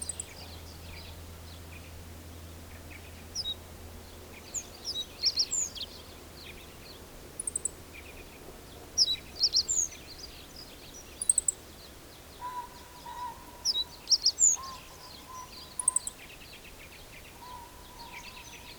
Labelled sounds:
Meadow Bunting (Emberiza cioides)